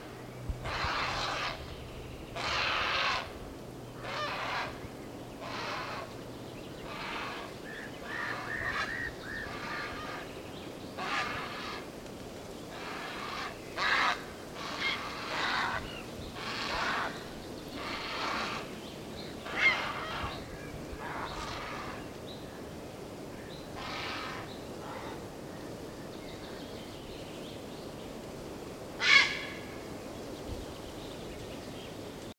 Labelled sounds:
Grey Heron (Ardea cinerea)
- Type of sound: call